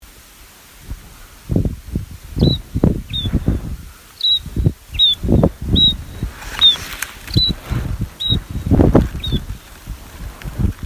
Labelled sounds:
Yellow-bridled Finch (Melanodera xanthogramma)
- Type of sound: song
- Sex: male
- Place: Río Chico, Santa Cruz, Argentina
- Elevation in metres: 1000
- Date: 2017-01-17 20:00
- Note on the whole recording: Typical song of male bird near a lagoon on a rocky slope covered in mat vegetation that grows the berries that these birds typically feed on. Bird was about 25ft away but background wind dampens volume of song a bit. Amplified and high pass filter with Audacity